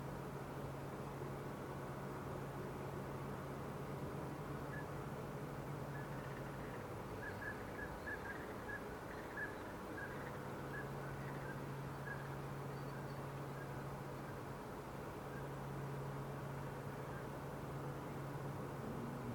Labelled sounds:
Northern Pintail (Anas acuta)
- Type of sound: nocturnal flight call
- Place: Malmö, Malmö Municipality, Skåne län, Sweden
- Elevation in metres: 10
- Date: 2023-05-01 03:00